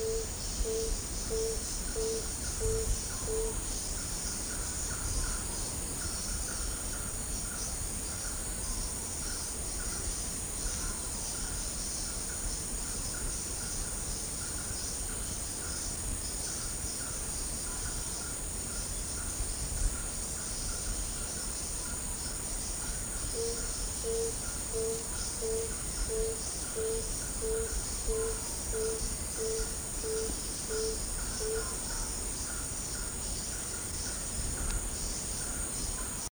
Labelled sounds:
Five-colored Barbet (Capito quinticolor)
- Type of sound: song